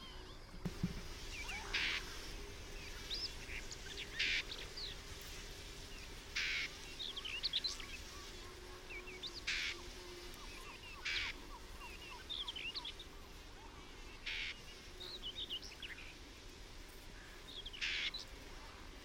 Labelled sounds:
Common Whitethroat (Curruca communis)
- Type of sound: alarm call
- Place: Elleholm, Ekholmen, Blekinge, Sweden
- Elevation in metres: 0
- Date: 2023-06-18 18:30